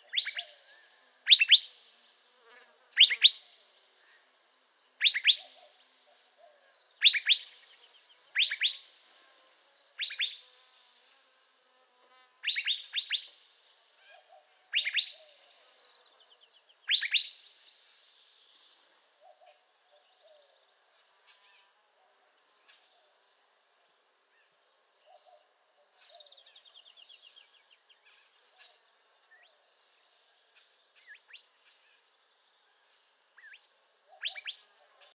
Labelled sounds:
Curve-billed Thrasher (Toxostoma curvirostre)
- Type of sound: call